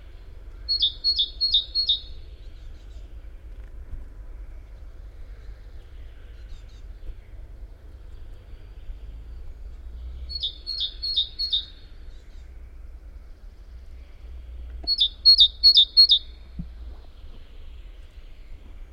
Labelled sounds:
Great Tit (Parus major)
- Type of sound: song